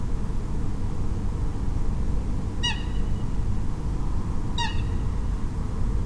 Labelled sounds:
Eurasian Coot (Fulica atra)
- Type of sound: nocturnal flight call
- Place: Moeskroen, Henegouwen, Waals Gewest, Belgium
- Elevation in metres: 40
- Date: 2020-05-16 02:30